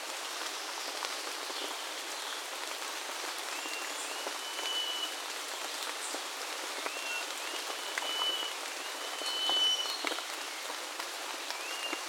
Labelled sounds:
Crossley's Vanga (Mystacornis crossleyi)
- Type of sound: song